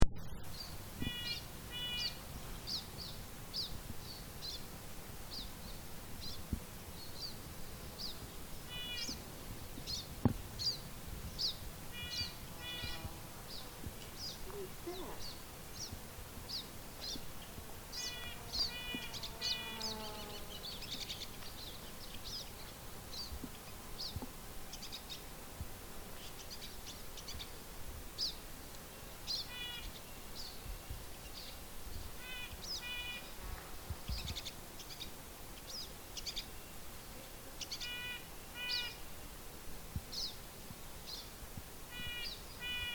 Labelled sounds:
Red-breasted Nuthatch (Sitta canadensis)
- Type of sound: call
- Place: Cibola National Forest (near Cedar Crest), Bernalillo County, New Mexico--Sulfur Canyon Picnic area, United States
- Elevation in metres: 2200
- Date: 2017-04-18 08:54
- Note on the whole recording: Tin horn call as bird moved through Ponderosas on steep hillside. Morning sunny, no wind, cool. Recorded on iPhone with Sennheiser MKE600 mic. Recording trimmed and volume boosted